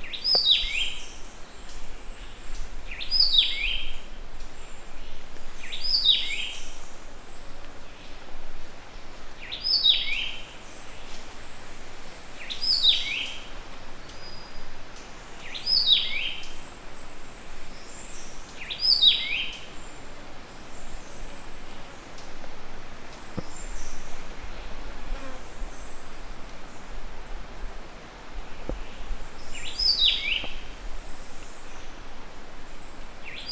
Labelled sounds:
Puerto Rican Vireo (Vireo latimeri)
- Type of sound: song